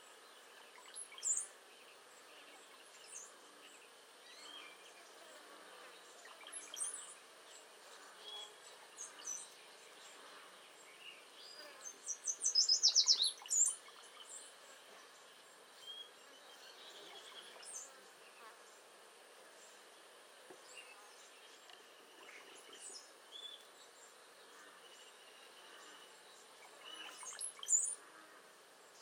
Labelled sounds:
Brown-headed Cowbird (Molothrus ater)